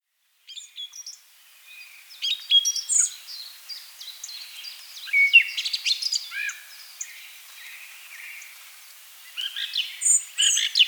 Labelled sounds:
Song Thrush (Turdus philomelos)
- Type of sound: song
- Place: Hammervatnet, Levanger, Nord-Trøndelag, Norway
- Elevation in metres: 30
- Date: 2015-05-12 08:30